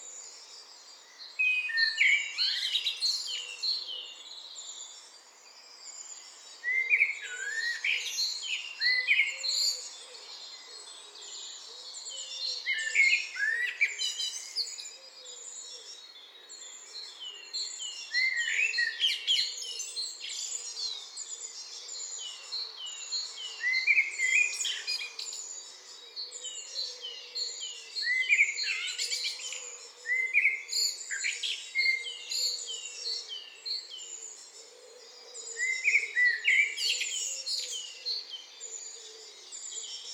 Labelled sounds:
Common Blackbird (Turdus merula)
- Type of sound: song